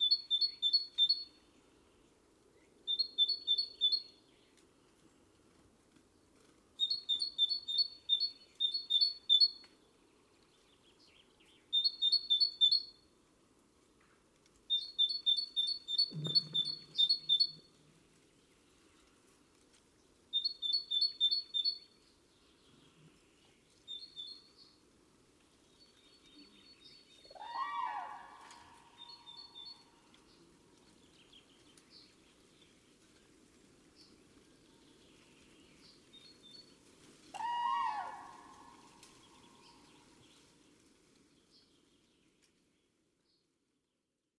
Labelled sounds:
Great Tit (Parus major)
- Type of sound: song